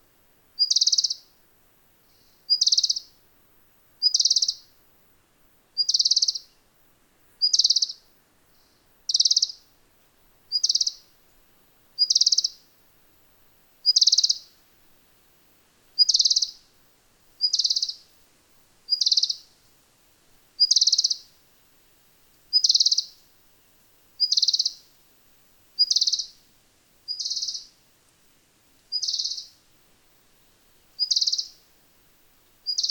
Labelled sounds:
Ultramarine Flycatcher (Ficedula superciliaris)